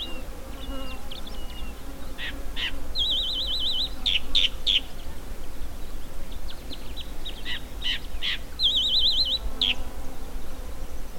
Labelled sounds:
Chalk-browed Mockingbird (Mimus saturninus)
- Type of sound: song